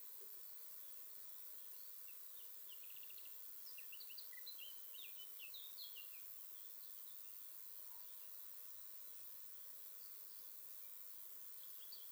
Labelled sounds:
Eurasian Blackcap (Sylvia atricapilla)
- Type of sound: song